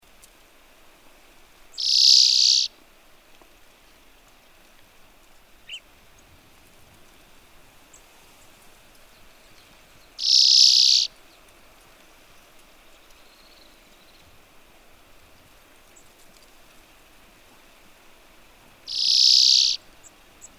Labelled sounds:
Band-tailed Seedeater (Catamenia analis)
- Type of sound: song
- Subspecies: analis
- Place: Putre, XV Region, Chile
- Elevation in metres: 3500
- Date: 2011-11-21 07:45